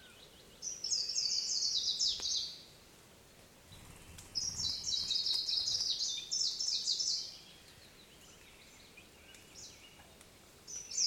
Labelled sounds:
Greenish Warbler (Phylloscopus trochiloides)
- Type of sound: song